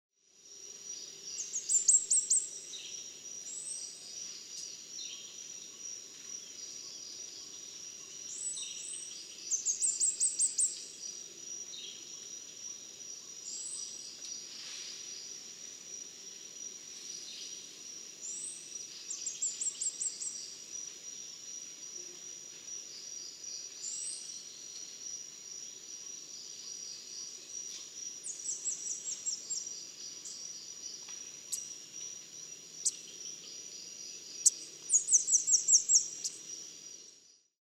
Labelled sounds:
Orange-bellied Flowerpecker (Dicaeum trigonostigma)
- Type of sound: call, song
- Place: Rainforest Discovery Center, Sepilok, Sabah, Borneo, Malaysia
- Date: 2017-02-11 07:45